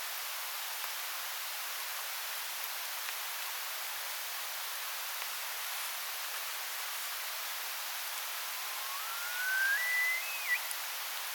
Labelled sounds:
Himalayan Snowcock (Tetraogallus himalayensis)
- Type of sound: call